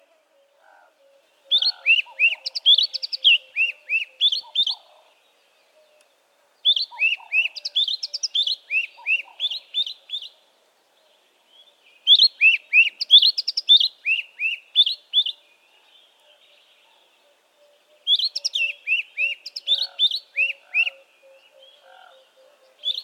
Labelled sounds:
White-browed Scrub Robin (Cercotrichas leucophrys)
- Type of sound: song
- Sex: male
- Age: adult
- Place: Makana Local Municipality (near Kings Heights), Western District, Eastern Cape, South Africa
- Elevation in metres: 260
- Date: 2021-10-10 11:30
- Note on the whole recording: Bird singing from a bush on the roadside in a valley on a calm morning in spring